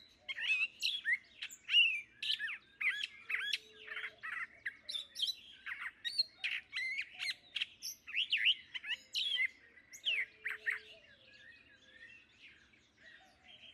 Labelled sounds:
Long-billed Thrasher (Toxostoma longirostre)
- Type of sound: song